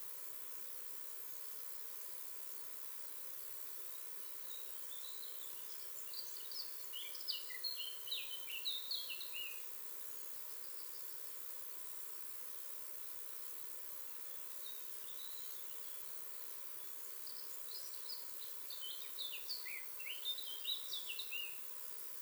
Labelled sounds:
Eurasian Blackcap (Sylvia atricapilla)
- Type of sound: song